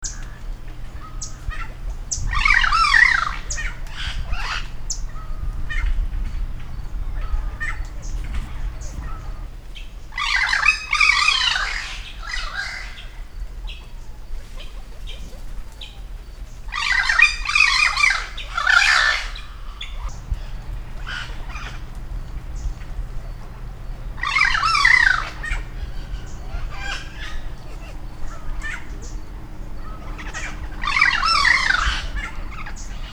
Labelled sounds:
Cuban Crow (Corvus nasicus)
- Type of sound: call
- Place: Playa Larga, Matanzas, Cuba
- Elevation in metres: 10
- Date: 2014-12-04 07:00
- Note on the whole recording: Large trees surrounding hotel, open area